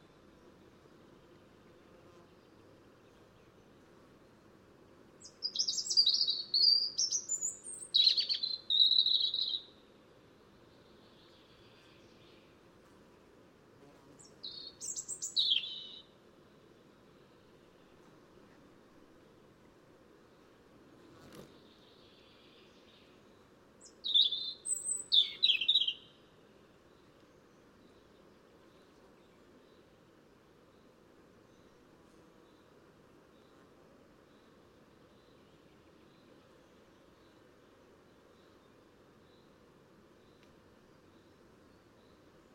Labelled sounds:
European Robin (Erithacus rubecula)
- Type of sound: song